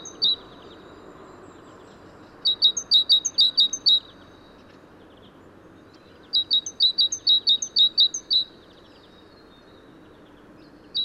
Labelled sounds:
Great Tit (Parus major)
- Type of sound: song